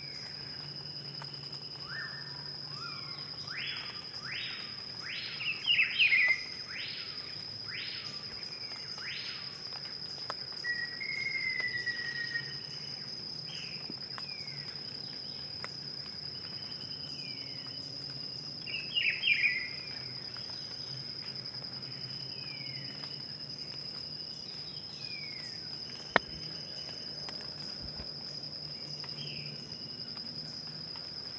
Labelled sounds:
Black-faced Antthrush (Formicarius analis)
- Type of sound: song